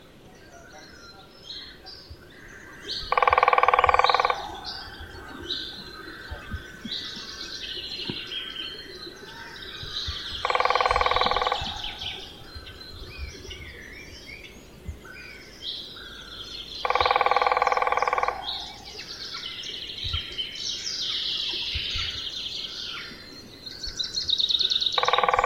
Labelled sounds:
Lesser Spotted Woodpecker (Dryobates minor)
- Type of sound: drumming
- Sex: male
- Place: Vänersborg Municipality, Västra Götalands län, Sweden
- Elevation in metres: 50
- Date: 2019-04-12 09:00